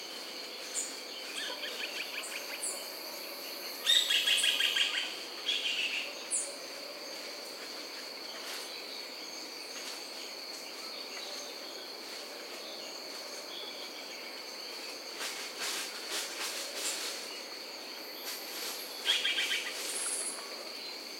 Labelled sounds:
Hispaniolan Woodpecker (Melanerpes striatus)
- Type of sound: call
- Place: Los Limones, Dominican Republic
- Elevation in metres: 280
- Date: 2014-09-28 08:30